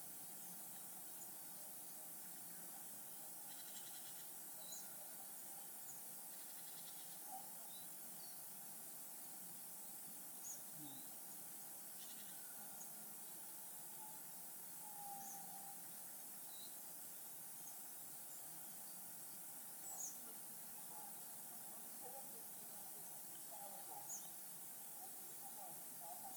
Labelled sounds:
Hawfinch (Coccothraustes coccothraustes)
- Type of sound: call